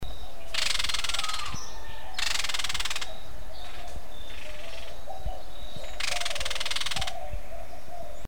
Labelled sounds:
Hooded Oriole (Icterus cucullatus)
- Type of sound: rattles
- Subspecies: trochiloides
- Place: Comondu, Baja Sur, Mexico
- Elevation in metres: 200
- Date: 2007-03-17 08:10